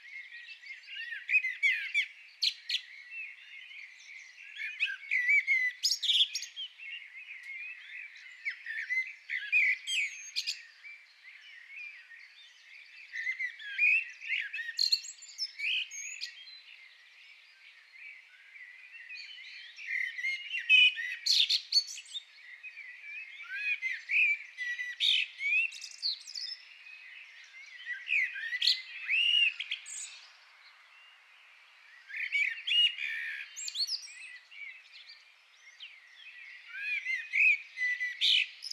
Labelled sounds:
Common Blackbird (Turdus merula)